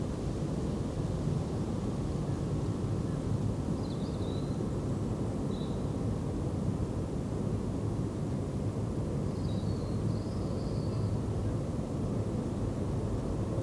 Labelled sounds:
Common Scoter (Melanitta nigra)
- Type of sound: flight call, nocturnal flight call
- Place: Chesterton, Cambridge, United Kingdom
- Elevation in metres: 10
- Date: 2019-06-06 02:58
- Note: Calls at 0:02, 0:03 and possibly also at 0:11